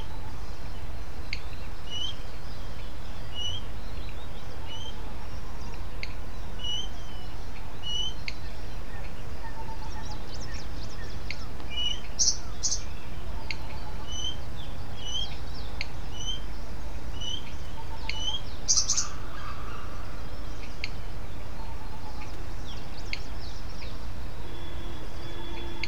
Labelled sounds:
White-bellied Blue Robin (Sholicola albiventris)
- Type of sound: song